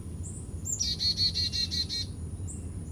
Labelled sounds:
Carolina Chickadee (Poecile carolinensis)
- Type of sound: call
- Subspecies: agilis
- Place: La Porte, Texas, United States
- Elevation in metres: 4
- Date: 2010-07-09
- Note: very simple call (dee-dee-dee-dee-dee)